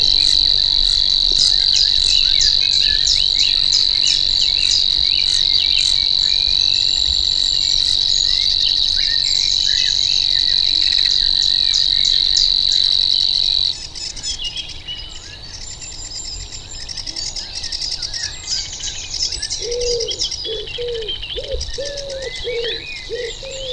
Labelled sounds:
Savi's Warbler (Locustella luscinioides)
- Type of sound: song
- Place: Arrondissement de Lorient (near Guidel), Morbihan, Brittany, France
- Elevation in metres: 10
- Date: 2022-04-24 10:30